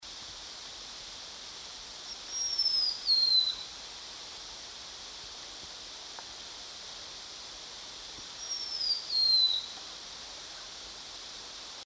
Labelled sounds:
Buff-breasted Mountain Tanager (Dubusia taeniata)
- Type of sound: Song
- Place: Quebrada Honda (arriba), Zamora-Chinchipe, Ecuador
- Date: 1998-04-22